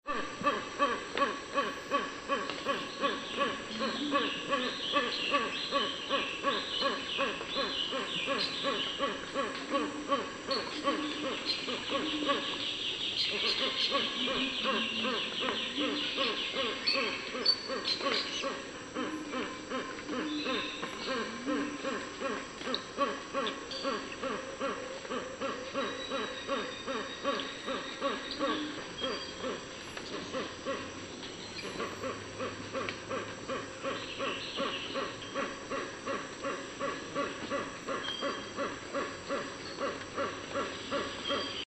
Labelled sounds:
Blyth's Hornbill (Rhyticeros plicatus)
- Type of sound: call
- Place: Nimbokrang, Papua, New Guinea, Indonesia
- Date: 2009-07-12
- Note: call from 1 par